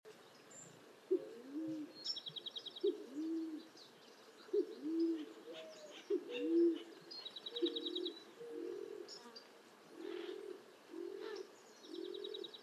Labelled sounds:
Band-tailed Pigeon (Patagioenas fasciata)
- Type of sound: call, song
- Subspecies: fasciata
- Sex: male, uncertain
- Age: adult
- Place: Portal, Arizona, United States
- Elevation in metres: 1400
- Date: 2020-05-23 09:23
- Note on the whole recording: multiple birds singing, cooing, and interacting, e.g., different kinds of growls aftrer 4:46 and 6:15 (competing for food); wingbeats from a series of take offs including dozens after 6:58; vocalizations out of dozens present; several intervals shortened; quality variable A to C